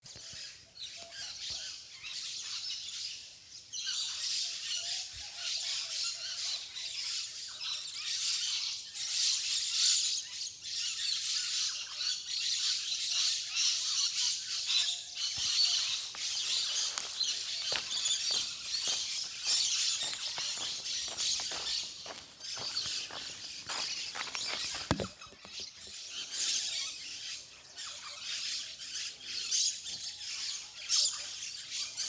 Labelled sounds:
Varied Lorikeet (Psitteuteles versicolor)
- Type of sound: call
- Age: adult
- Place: Lee Point, Darwin Municipality, Northern Territory, Australia
- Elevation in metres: 10
- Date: 2022-01-22 17:06
- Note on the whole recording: calls of flock feeding in flowering eucalypts (may be some Red-collared Lorikeets vocalising as well)